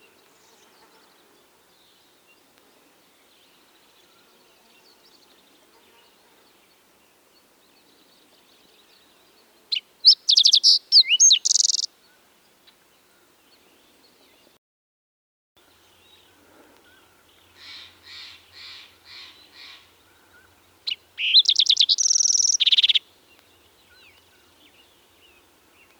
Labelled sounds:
Green-tailed Towhee (Pipilo chlorurus)
- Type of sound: song